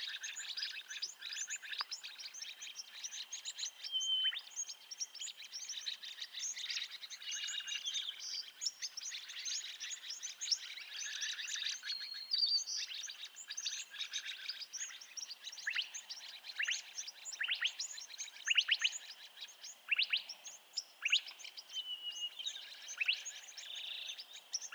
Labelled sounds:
Curve-billed Thrasher (Toxostoma curvirostre)
- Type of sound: call